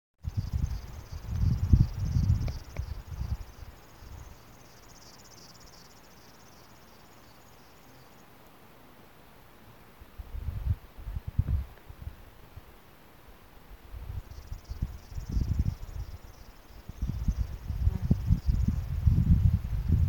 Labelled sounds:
River Warbler (Locustella fluviatilis)
- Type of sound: song
- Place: Uppsala, Uppsala län, Sweden
- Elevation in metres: 10
- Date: 2021-07-03 11:20